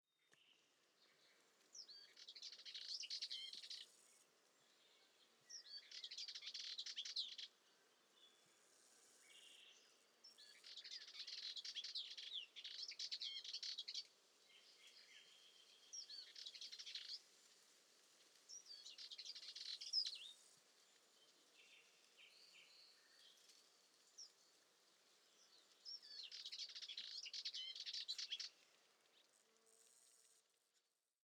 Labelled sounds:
Sardinian Warbler (Curruca melanocephala)
- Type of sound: song
- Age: adult
- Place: El Baix Camp (near Riudecols), Tarragona, Catalonia, Spain
- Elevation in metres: 340
- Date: 2023-04-23 13:00